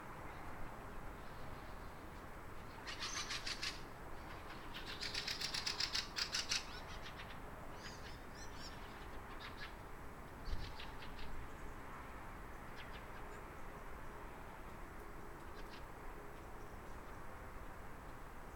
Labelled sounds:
Fieldfare (Turdus pilaris)
- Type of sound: call, flight call
- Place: Stiens, Leeuwarden, Friesland, Netherlands
- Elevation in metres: 0
- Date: 2021-11-05 07:12
- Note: Zoom H5 recording